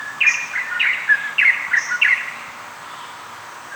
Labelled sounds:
Arctic Warbler (Phylloscopus borealis)
- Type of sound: call
- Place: Biological Resources Department of Chiayi University, Chiayi City, Taiwan
- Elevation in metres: 70
- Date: 2018-03-22 08:12
- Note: around 10m away